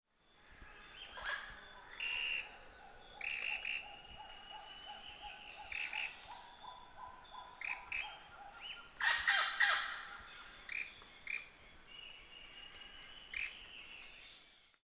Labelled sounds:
Snethlage's Tody-Tyrant (Hemitriccus minor)
- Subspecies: minor
- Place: Borba, Amazonas, Brazil
- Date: 2009-07-19